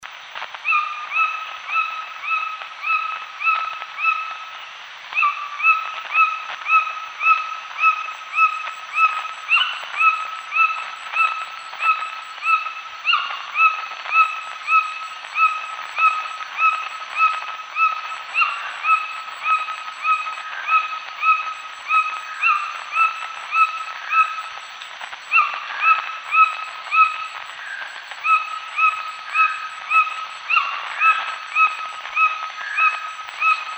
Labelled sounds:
White-throated Toucan (Ramphastos tucanus)
- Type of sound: song
- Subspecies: cuvieri
- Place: Sajta, Cochabamba, Bolivia
- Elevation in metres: 240
- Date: 1991-12-02 08:25